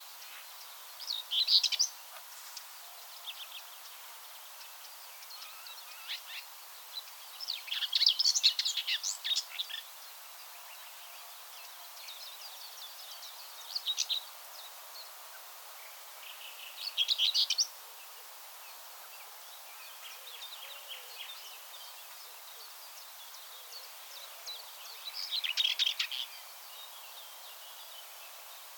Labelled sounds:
Common Whitethroat (Curruca communis)
- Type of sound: song
- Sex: male
- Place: Marçay, Vienne, Nouvelle-Aquitaine, France
- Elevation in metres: 140
- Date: 2020-04-15 12:46
- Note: Recorder: Zoom F1 + SGH-6 mic